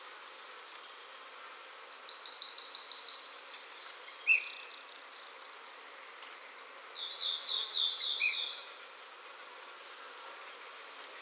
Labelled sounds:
Rock Wren (Salpinctes obsoletus)
- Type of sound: song
- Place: Benson, Cochise County, Arizona, United States
- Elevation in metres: 1500
- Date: 2020-05-16 07:53